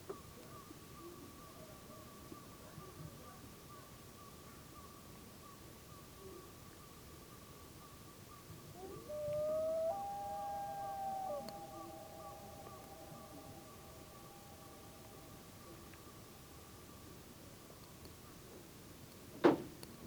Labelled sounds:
Common Loon (Gavia immer)
- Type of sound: call